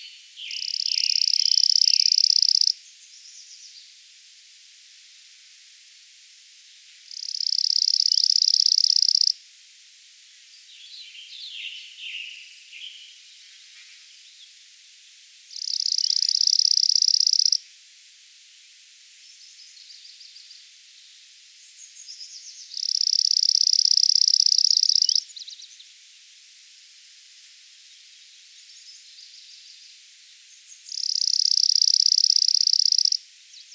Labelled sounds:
Chipping Sparrow (Spizella passerina)
- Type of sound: song